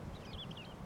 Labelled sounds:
Woodlark (Lullula arborea)
- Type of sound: flight call
- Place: La Hague, Manche, Normandie, France
- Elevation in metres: 80
- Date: 2021-10-23 10:30